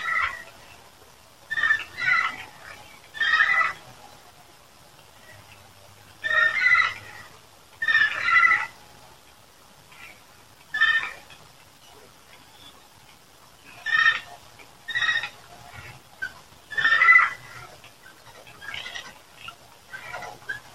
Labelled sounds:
Eurasian Jay (Garrulus glandarius)